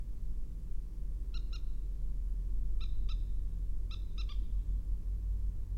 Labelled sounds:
Common Moorhen (Gallinula chloropus)
- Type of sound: nocturnal flight call
- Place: Great Britain, North Yorkshire, England, United Kingdom
- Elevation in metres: 30
- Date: 2020-05-30 01:00